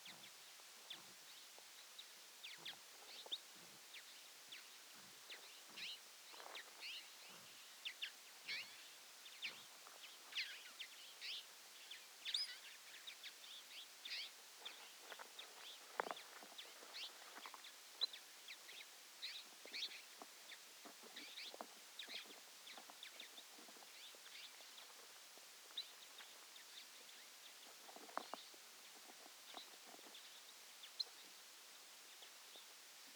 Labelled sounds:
Twite (Linaria flavirostris)
- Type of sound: flight call, nocturnal flight call, at dawn
- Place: Chandmani, Khovd, Mongolia
- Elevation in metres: 3200
- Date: 2022-09-02 06:00